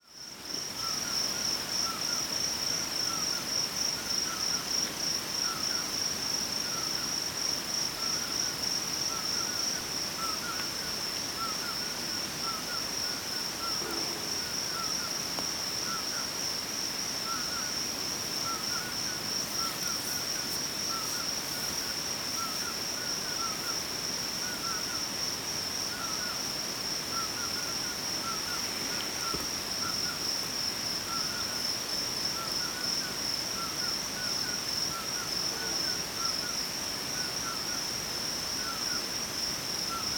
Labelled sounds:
Common Poorwill (Phalaenoptilus nuttallii)
- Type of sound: song
- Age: adult
- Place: Dinosaur National Monument, Colorado, United States
- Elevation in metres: 1700
- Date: 2021-06-19 22:36
- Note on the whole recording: natural vocalization from a rock cliff by a river